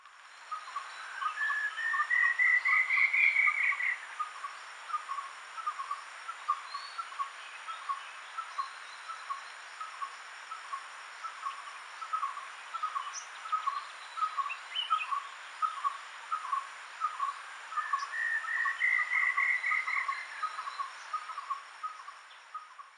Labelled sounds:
Square-tailed Drongo-Cuckoo (Surniculus lugubris)
- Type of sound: song
- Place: Tad Fane, Paksong KM38, Champasak, Laos
- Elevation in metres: 950
- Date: 2022-01-29 16:30